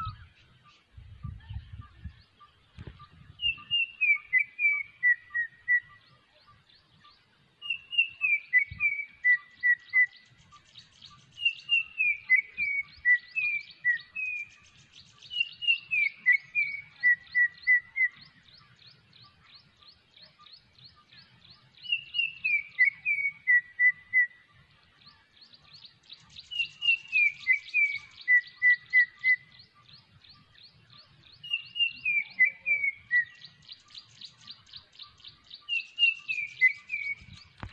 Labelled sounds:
Spotted Palm Thrush (Cichladusa guttata)